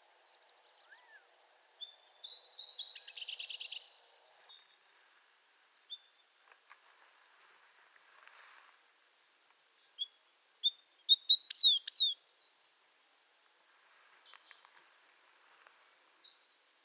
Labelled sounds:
Abert's Towhee (Melozone aberti)